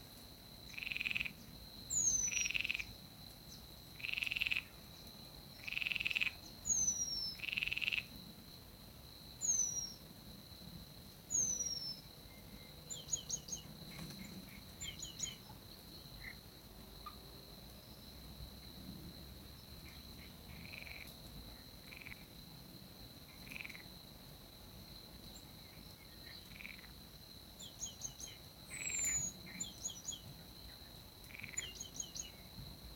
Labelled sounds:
Eurasian Penduline Tit (Remiz pendulinus)
- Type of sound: song
- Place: Costa Occidental (near Ayamonte), Huelva, Andalusia, Spain
- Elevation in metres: 0
- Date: 2022-04-02 18:00